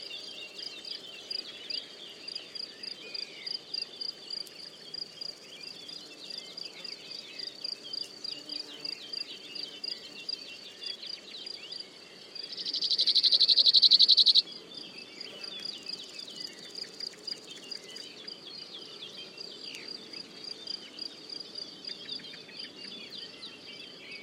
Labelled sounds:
Cirl Bunting (Emberiza cirlus)
- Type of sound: song